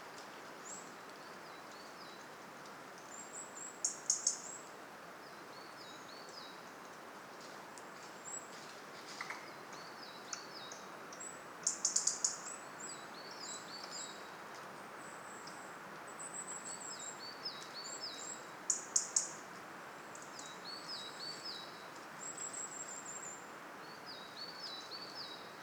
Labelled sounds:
European Robin (Erithacus rubecula)
- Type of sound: call